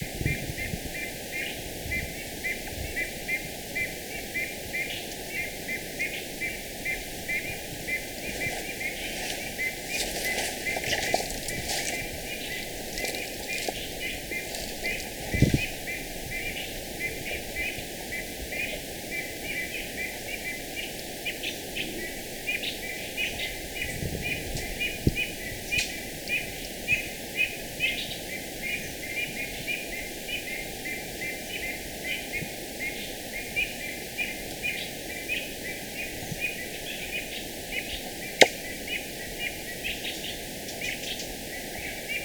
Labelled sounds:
Tanzanian Illadopsis (Illadopsis distans)
- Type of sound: call
- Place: Suni camp, Chita Forest, southern Udzungwa Scarp, Tanzania
- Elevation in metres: 1648
- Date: 2019-07-08 14:25